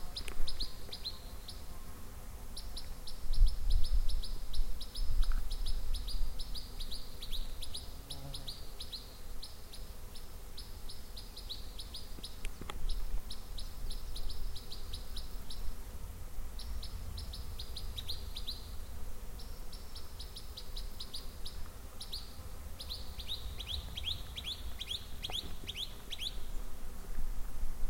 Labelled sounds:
Western Rock Nuthatch (Sitta neumayer)
- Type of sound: song
- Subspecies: neumayer
- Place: Starigrad, Općina Starigrad, Zadar County, Croatia
- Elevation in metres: 550
- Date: 2014-07-07 07:00
- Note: amongst boulder-strewn stunted forest in karst scenery